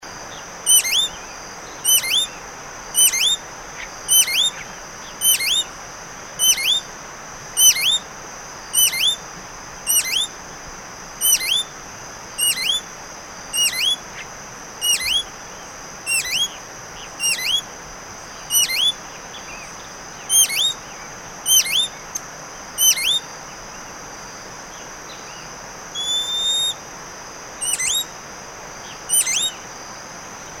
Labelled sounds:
Green-backed Becard (Pachyramphus viridis)
- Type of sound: call
- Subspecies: viridis
- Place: Brazil Itajuípe, BA, Brazil
- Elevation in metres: 100
- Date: 2007-09-26 07:56